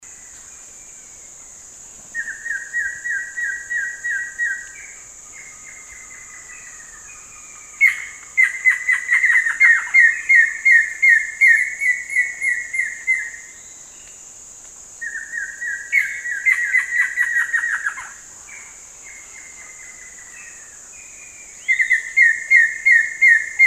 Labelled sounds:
Goeldi's Antbird (Percnostola goeldii)
- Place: Manu Wildlife Centre, Madre de Dios, Peru
- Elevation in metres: 300
- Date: 2008-07-11 10:00